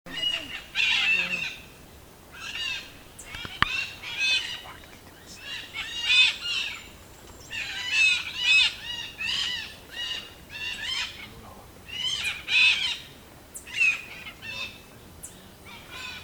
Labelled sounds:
Golden-plumed Parakeet (Leptosittaca branickii)
- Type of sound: song
- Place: Rio Blanco Reserve. Manizales. Caldas, Colombia
- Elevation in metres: 2200
- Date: 2011-01-28 09:00